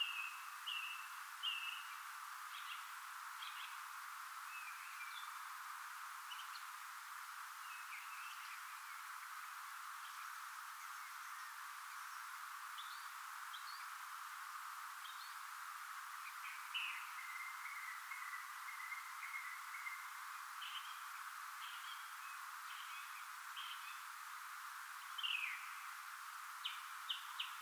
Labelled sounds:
Song Thrush (Turdus philomelos)
- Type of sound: song